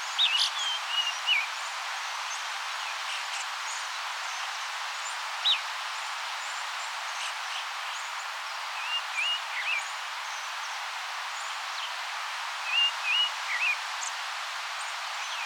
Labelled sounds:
Chiguanco Thrush (Turdus chiguanco)
- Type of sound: song